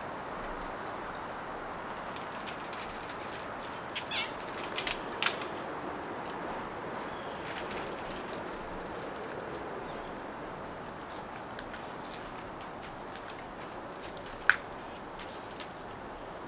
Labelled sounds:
Austral Blackbird (Curaeus curaeus)
- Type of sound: call